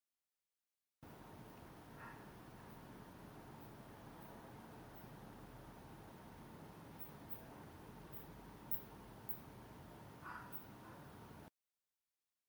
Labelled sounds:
Black-crowned Night Heron (Nycticorax nycticorax)
- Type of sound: nocturnal flight call
- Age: juvenile
- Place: Poznań, Poznań, Wielkopolskie, Poland
- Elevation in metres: 80
- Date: 2020-08-23 04:00
- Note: Is that (0:01, 0:10) migrating at night Ardea cinerea? High pass filtr 1kHz/12dB